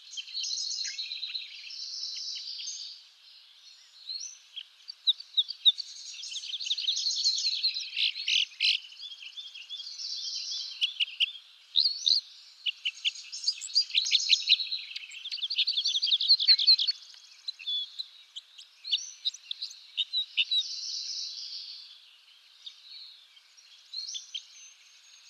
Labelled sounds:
Cassia Crossbill (Loxia sinesciuris)